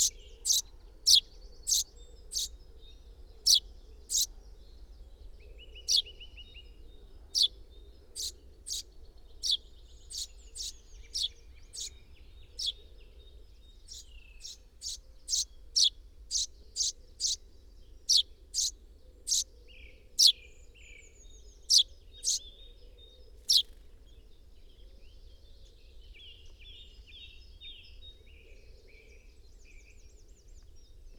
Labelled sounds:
Eurasian Tree Sparrow (Passer montanus)
- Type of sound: call